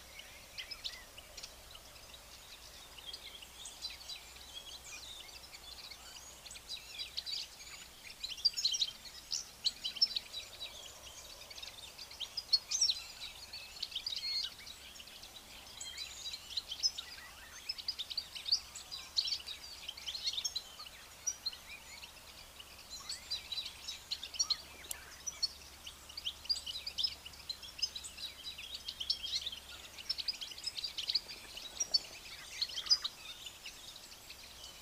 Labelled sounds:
Redwing (Turdus iliacus)